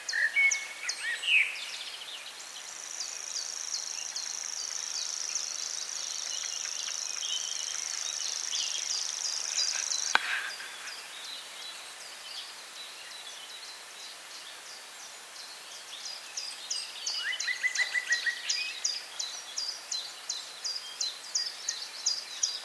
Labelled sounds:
Common Blackbird (Turdus merula)
- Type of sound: song